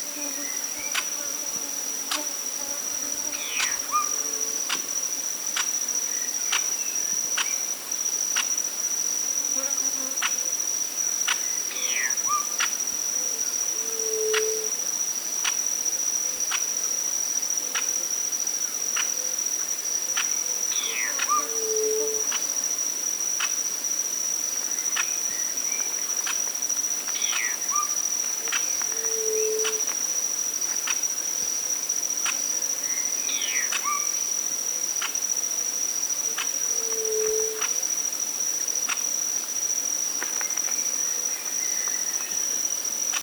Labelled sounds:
Crested Oropendola (Psarocolius decumanus)